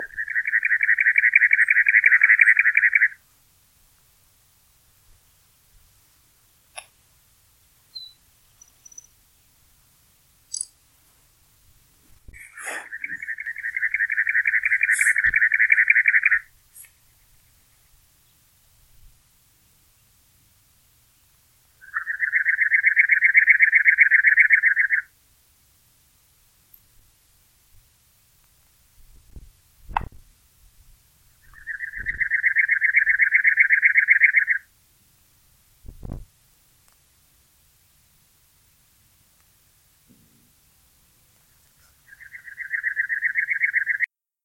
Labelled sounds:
Cactus Wren (Campylorhynchus brunneicapillus)
- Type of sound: song
- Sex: male
- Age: adult
- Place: Picacho, Pinal County, Arizona, United States
- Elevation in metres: 550
- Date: 2019-04-03 07:30
- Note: Saguaro cactus forest Tascam DR-05 Audacity